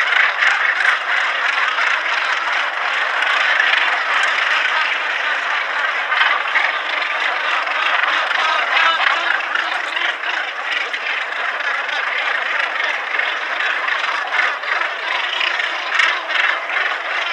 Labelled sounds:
Northern Gannet (Morus bassanus)
- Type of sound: call